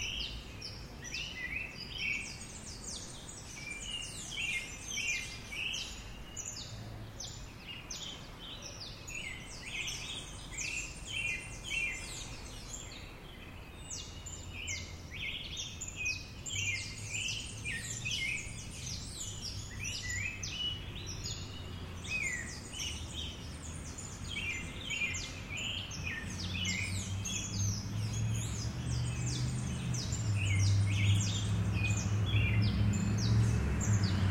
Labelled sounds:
Black-billed Thrush (Turdus ignobilis)
- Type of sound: dawn song